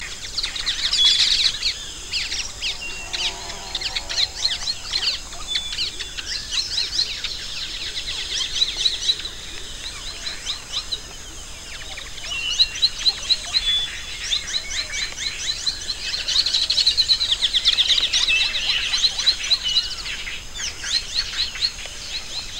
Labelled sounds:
Carib Grackle (Quiscalus lugubris)
- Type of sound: call
- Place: Finca Vuelta Larga, Sucre, Venezuela
- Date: 2003-07-29 07:30
- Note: ID certainty 100%. (Archiv. tape 173 side A track 38 seq. A)